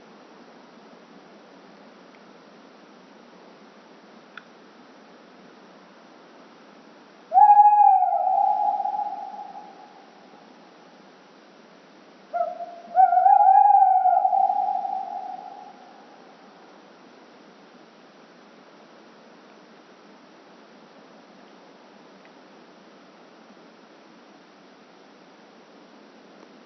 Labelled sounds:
Tawny Owl (Strix aluco)
- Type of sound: song